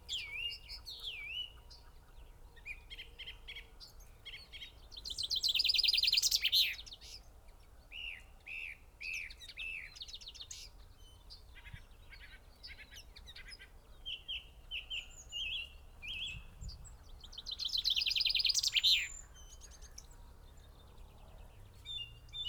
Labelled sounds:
Common Chaffinch (Fringilla coelebs)
- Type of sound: song